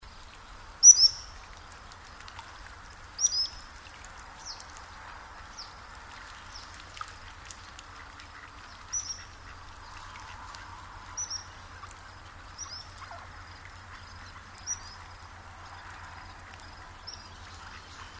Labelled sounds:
Common Sandpiper (Actitis hypoleucos)
- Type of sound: flight call
- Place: Aiguamolls de l'Empordà, Alt Empordà, Catalunya, Spain
- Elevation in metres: 0
- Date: 2018-09-10 08:30